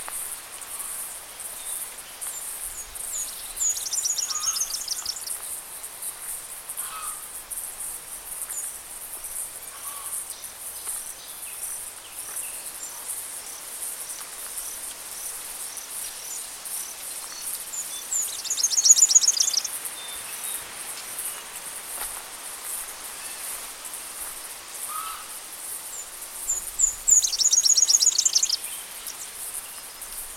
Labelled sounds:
Red-winged Fairywren (Malurus elegans)
- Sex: female
- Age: adult
- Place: Lake Seppings, City of Albany, Western Australia, Australia
- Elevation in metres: 0
- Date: 2021-12-10 16:30
- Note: High-pass filter run in Audacity to remove some background noise. All calls are from the same individual